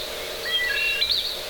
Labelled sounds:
Ruddy-capped Nightingale-Thrush (Catharus frantzii)
- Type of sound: song
- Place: Costa Rica Bajo Gloria, Genesis II Natural Area, Costa Rica
- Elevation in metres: 2300
- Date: 1992-03-24